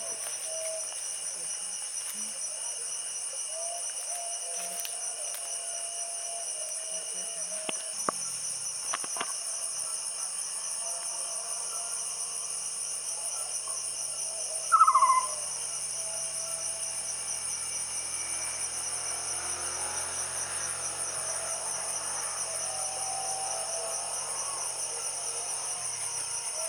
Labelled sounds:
African Scops Owl (Otus senegalensis)
- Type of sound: call
- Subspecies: senegalensis
- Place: West Gonja, Northern Region, Ghana
- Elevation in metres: 240
- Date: 2018-05-02 19:30
- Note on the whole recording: Single individual calling from trees about 15 meters away. Recorded in ravine between two small villages located about 3 kms. from mail entrance to Mole NP. Ravine is about 100 meters from highway noise from motor bikes and trucks